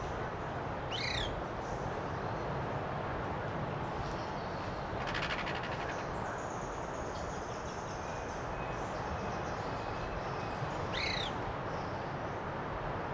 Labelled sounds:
Seychelles Magpie-Robin (Copsychus sechellarum)
- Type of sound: call
- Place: Cousin Island Special Reserve, Seychelles
- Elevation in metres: 20
- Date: 2022-01-23 10:30